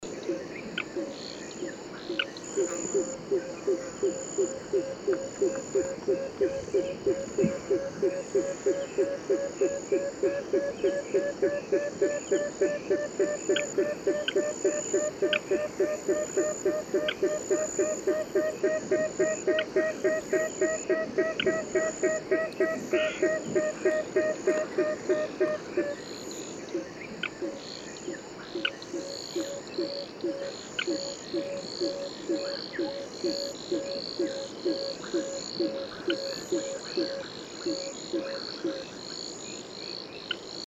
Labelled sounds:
Chestnut-headed Flufftail (Sarothrura lugens)
- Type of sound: song
- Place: Mutinondo Wilderness, Northern Province, Zambia
- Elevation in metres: 1500
- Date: 2021-12-20